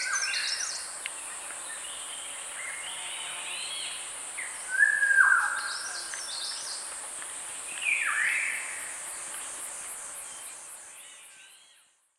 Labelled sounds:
Maroon Oriole (Oriolus traillii)
- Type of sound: song